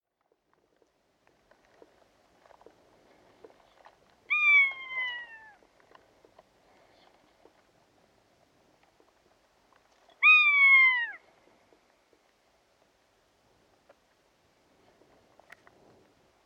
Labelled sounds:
Rough-legged Buzzard (Buteo lagopus)
- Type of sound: call, duet
- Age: adult
- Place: Fatmomakke, Vilhelmina Municipality, Västerbottens län, Sweden
- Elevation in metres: 550
- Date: 2021-05-03 11:00